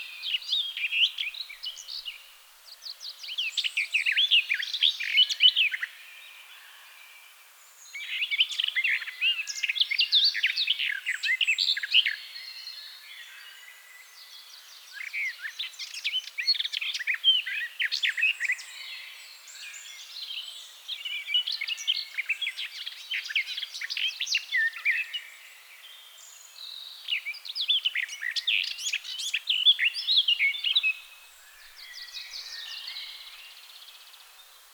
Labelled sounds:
Garden Warbler (Sylvia borin)
- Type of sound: song